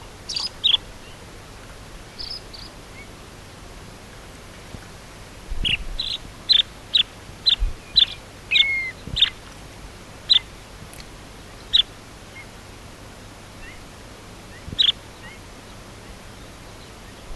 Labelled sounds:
Curlew Sandpiper (Calidris ferruginea)
- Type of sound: call
- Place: Sanlúcar de Barrameda (Salinas de Bonanza), Cádiz, Andalucía, Spain
- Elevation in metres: 0
- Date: 2021-08-05 10:00